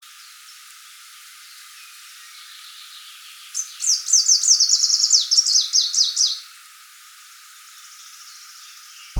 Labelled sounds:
Greenish Warbler (Phylloscopus trochiloides)
- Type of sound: song
- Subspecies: viridanus
- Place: Cheboksary, gorod Cheboksary, Республика Чувашская - Чувашия, Russian Federation
- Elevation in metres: 190
- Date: 2016-05-14 08:30